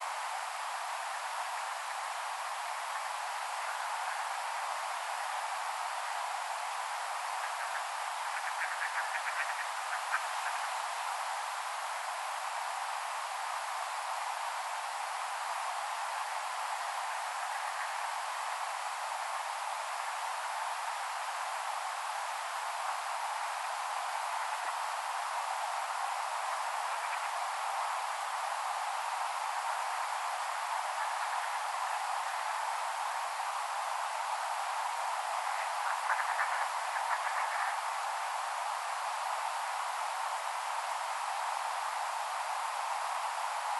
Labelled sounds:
Eurasian Jay (Garrulus glandarius)
- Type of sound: call
- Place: Siebentischwald, Augsburg, Bavarian Swabia, Bavaria, Germany
- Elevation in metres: 500
- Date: 2015-02-16 20:30
- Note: "part of spring call?!" -- in mixed forest -- sound was trapped -- {this similar sound I have heard by typical "spring-sound" from 'flock of Garrulus glandarius' (XC171715)} -- same bird as: XC214874,XC214861